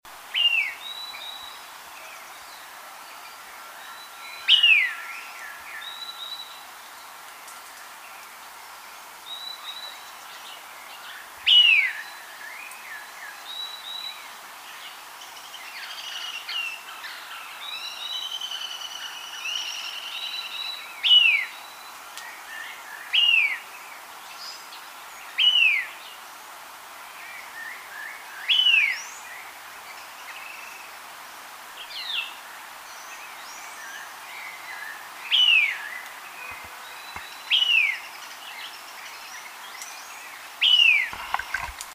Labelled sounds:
Large Elaenia (Elaenia spectabilis)
- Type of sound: canto
- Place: Parque das Trilhas, Guaramiranga-CE, Ceará, Brazil
- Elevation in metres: 880
- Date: 2014-01-14 11:40
- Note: habitat:Mata Úmida; recorder:Sony; microphone:Sennheiser ME-066; volume setting:automático; weather:Ensolarado